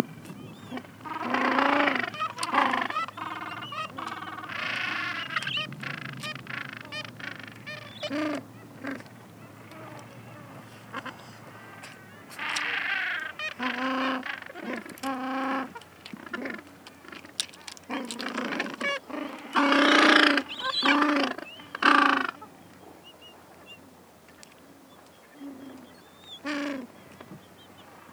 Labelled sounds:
Gentoo Penguin (Pygoscelis papua)
- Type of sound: begging call, call, song
- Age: adult, nestling
- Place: Antarctica
- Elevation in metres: 0
- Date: 2024-02-18 15:30
- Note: juvenile chirps, begging, adult calls, and sounds of nest adjustment (moving rocks)